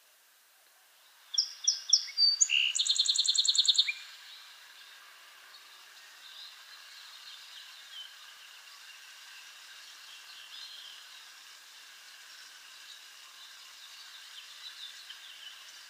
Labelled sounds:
Belding's Yellowthroat (Geothlypis beldingi)
- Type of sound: call